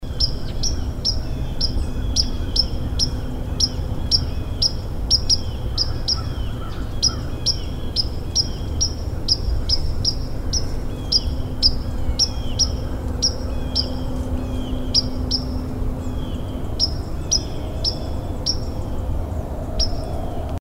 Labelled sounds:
White-throated Sparrow (Zonotrichia albicollis)
- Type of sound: call
- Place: Seven Islands Wildlife Refuge, Knoxville, Tennessee, United States
- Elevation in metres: 200
- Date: 2011-10-26
- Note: Aggresive calls after a Cooper's Hawk flew over